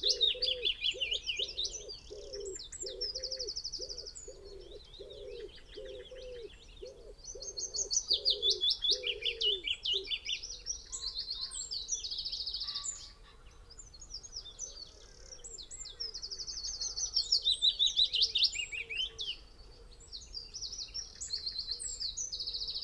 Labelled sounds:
Willow Warbler (Phylloscopus trochilus)